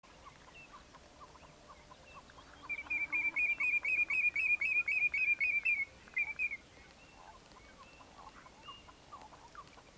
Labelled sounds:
Common Redshank (Tringa totanus)
- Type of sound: song
- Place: Petropavlovo, Kilemarskiy Rayon, Respublika Mariy El, Russian Federation
- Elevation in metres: 80
- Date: 2019-05-04 04:30